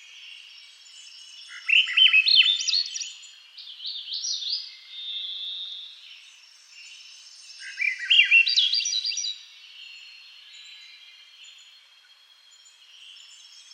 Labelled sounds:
Swainson's Thrush (Catharus ustulatus)
- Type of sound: song